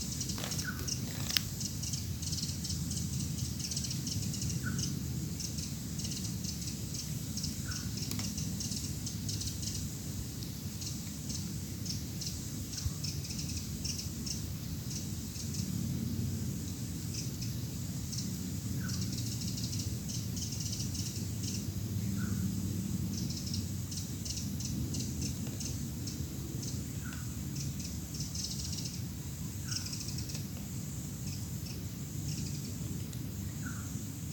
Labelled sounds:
Variegated Fairywren (Malurus lamberti)
- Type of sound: call
- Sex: female
- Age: adult, nestling
- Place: Chermside Hills Reserve (near Chermside West), Brisbane City, Queensland, Australia
- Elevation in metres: 40
- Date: 2020-10-11 08:45
- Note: call of adult female as approaching nest with food